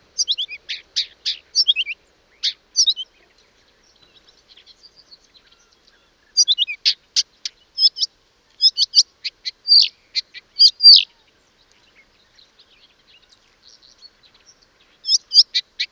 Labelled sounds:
Blyth's Reed Warbler (Acrocephalus dumetorum)
- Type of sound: song